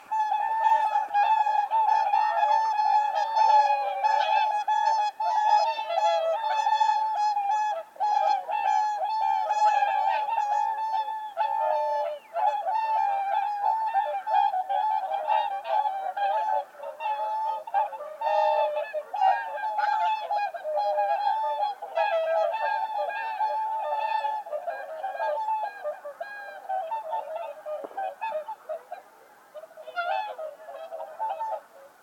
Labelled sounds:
Whooper Swan (Cygnus cygnus)
- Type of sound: alarm call, call
- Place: Gmina Przemków (near Przemków), polkowicki, Województwo dolnośląskie, Poland
- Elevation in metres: 130
- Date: 2019-12-22 16:12
- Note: fish pond, c.a. 100 birds on the water